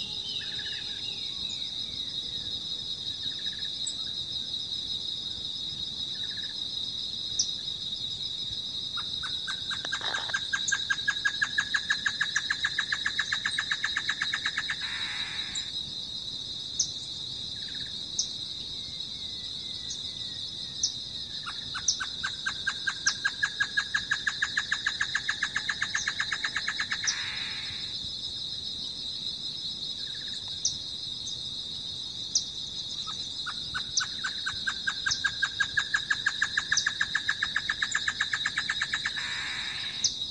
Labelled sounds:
Great Antshrike (Taraba major)
- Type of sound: song